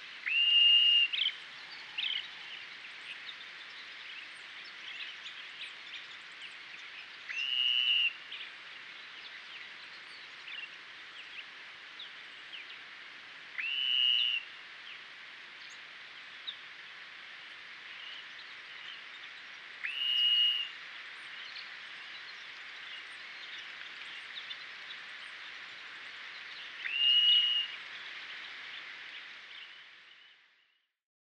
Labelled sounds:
Brubru (Nilaus afer)
- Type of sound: song